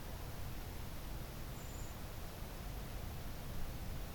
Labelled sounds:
Common Blackbird (Turdus merula)
- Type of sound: nocturnal flight call
- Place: Gorredijk, Opsterland, Friesland, Netherlands
- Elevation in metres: 0
- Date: 2022-03-30 01:30